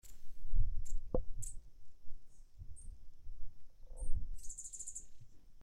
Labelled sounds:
Purple-throated Mountaingem (Lampornis calolaemus)
- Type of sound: call, flight call
- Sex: male
- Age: adult
- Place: Reserva Río Grande de Santiago, San Rafael, San Ramón, Provincia de Alajuela, Costa Rica
- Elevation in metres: 1400
- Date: 2023-05-18 10:00